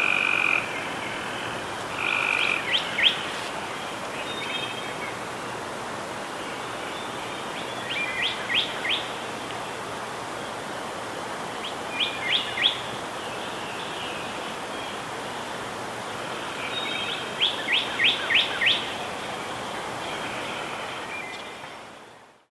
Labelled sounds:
Cope's Gray Treefrog (Dryophytes chrysoscelis)
- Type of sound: advertisement call